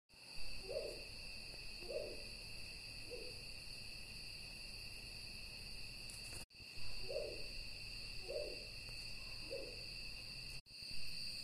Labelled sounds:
Mottled Owl (Strix virgata)
- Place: Fraijanes, Guatemala
- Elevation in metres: 1585
- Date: 2024-03-25 19:00